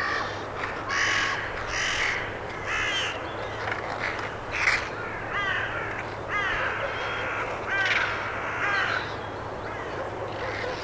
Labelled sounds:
Carrion Crow (Corvus corone)
- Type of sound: call